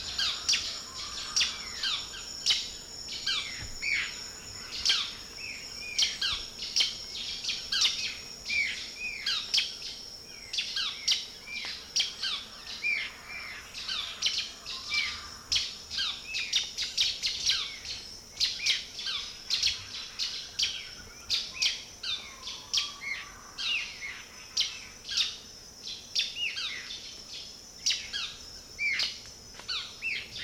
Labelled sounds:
Black-chinned Antbird (Hypocnemoides melanopogon)